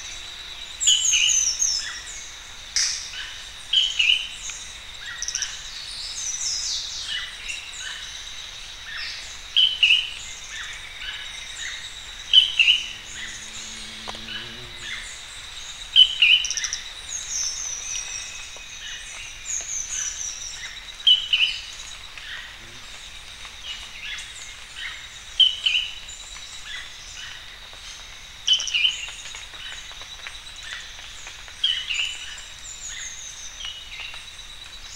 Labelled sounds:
Ferruginous Antbird (Drymophila ferruginea)